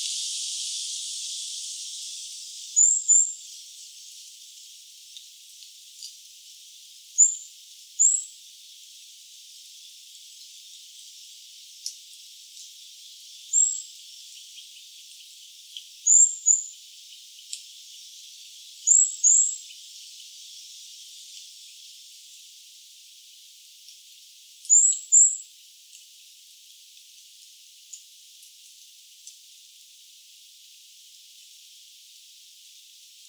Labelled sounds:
Goldcrest (Regulus regulus)
- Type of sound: call